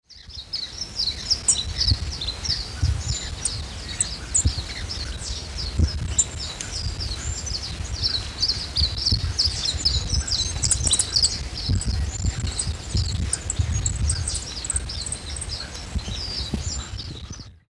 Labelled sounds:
Pearled Treerunner (Margarornis squamiger)
- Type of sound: call
- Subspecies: perlatus
- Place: Bolívar: 10 km NW Salinas, Ecuador
- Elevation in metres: 3200
- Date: 1995-02-04 06:26